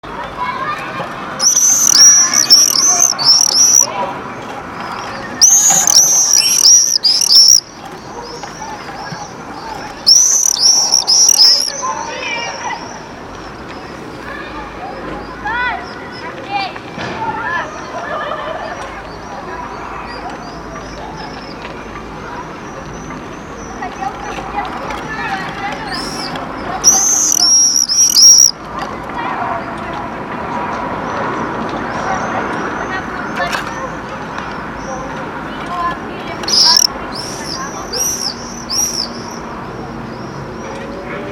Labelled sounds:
Common Swift (Apus apus)
- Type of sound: call
- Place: Башмачникова (near Cheboksary), gorod Cheboksary, Chuvashia, Russian Federation
- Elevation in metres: 160
- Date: 2015-06-15 15:30